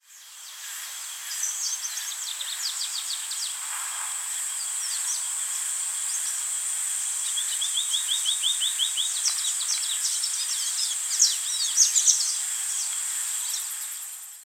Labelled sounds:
Grey Seedeater (Sporophila intermedia)
- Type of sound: song
- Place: Palonegro International Airport - BGA (near Lebrija), Lebrija, Santander, Colombia
- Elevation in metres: 1200
- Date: 2022-07-19 16:30